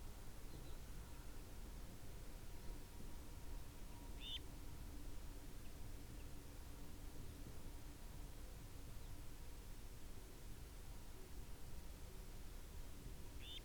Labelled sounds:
Corn Bunting (Emberiza calandra)